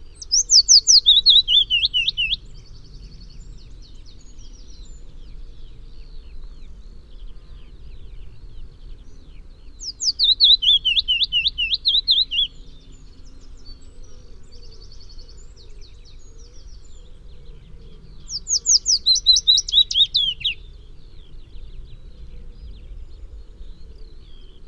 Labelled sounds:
Willow Warbler (Phylloscopus trochilus)
- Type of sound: song